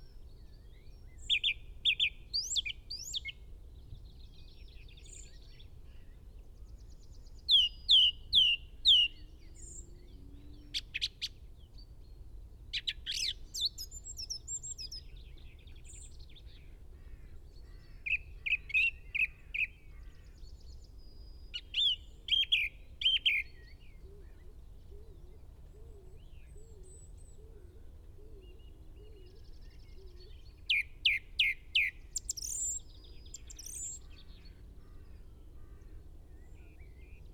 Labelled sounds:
Song Thrush (Turdus philomelos)
- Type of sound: song